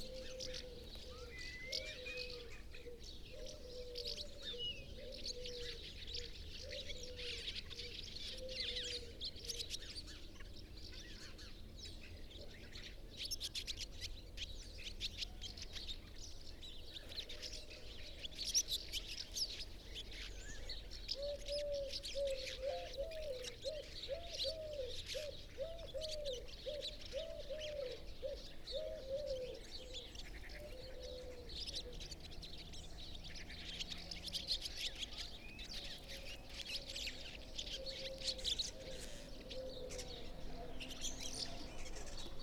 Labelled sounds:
Barn Swallow (Hirundo rustica)